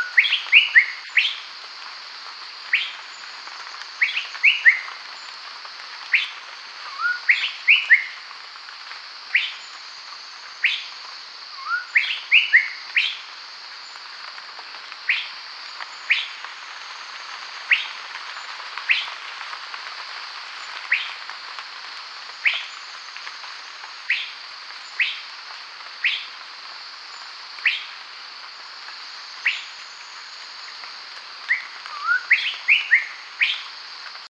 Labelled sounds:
Philippine Fairy-bluebird (Irena cyanogastra)
- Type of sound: song